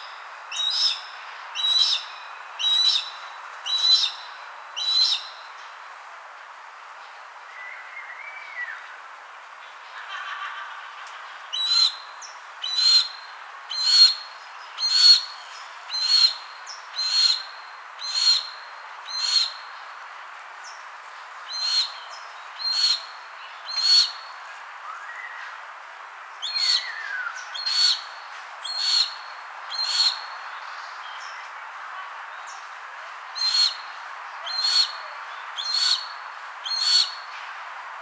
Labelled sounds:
Harris's Hawk (Parabuteo unicinctus)
- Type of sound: call